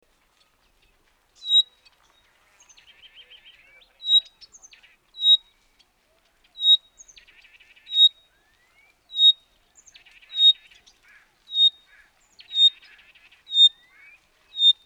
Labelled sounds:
Pygmy Batis (Batis perkeo)
- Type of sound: call, song
- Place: Negele - Filtu Road, 32 km east of Negele, Ethiopia
- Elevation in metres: 1200
- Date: 2015-01-04 08:00
- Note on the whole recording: song and agitated calls from a male bird in response to playback of Pearl-spotted Owlet. Also note a series of sonations from the wings as it rapidly fluttered from one perch to another around 0:38. Habitat was somewhat open, low thornscrub with a few taller trees